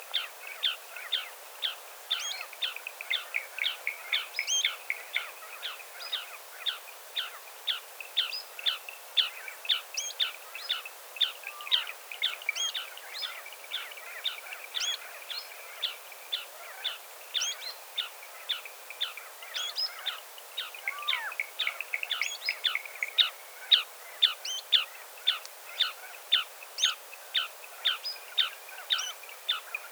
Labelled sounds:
Neblina Tapaculo (Scytalopus altirostris)
- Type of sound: song
- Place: Balsas District (near Collonce), Chachapoyas, Amazonas, Peru
- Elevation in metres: 3500
- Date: 2023-12-03 07:00